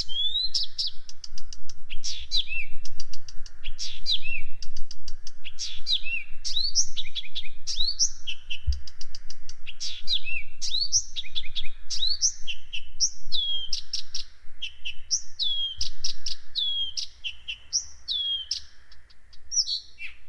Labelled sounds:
Blyth's Reed Warbler (Acrocephalus dumetorum)